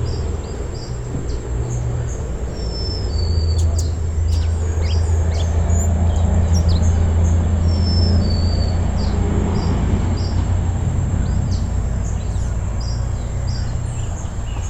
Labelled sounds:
Scaly-breasted Hummingbird (Phaeochroa cuvierii)
- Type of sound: song